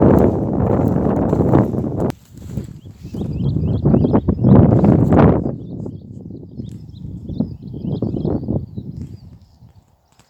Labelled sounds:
Woodlark (Lullula arborea)
- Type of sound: flight call
- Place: Great Britain (near Basingstoke), Hampshire, England, United Kingdom
- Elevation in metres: 80
- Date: 2021-03-19 06:30